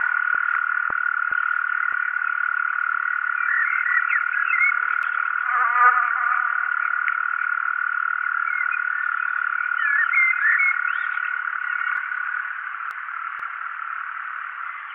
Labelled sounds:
European mole cricket (Gryllotalpa gryllotalpa)
- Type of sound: calling song
- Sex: male
- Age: adult
- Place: Dobarz, BIebrza, Poland
- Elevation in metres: 120
- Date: 2011-05-28 21:00